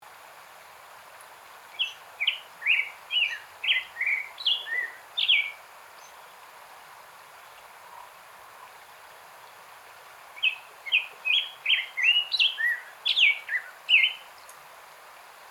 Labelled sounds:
Black-headed Grosbeak (Pheucticus melanocephalus)
- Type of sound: imitation, song
- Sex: male
- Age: adult
- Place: Second Crossing Day Use Area, Whispering Pines, Gila County, Arizona, United States
- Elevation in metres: 1600
- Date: 2022-06-01 09:30
- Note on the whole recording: About 15m away in sycamore dominated riparian. Mimics Northern Cardinal at numerous points in recording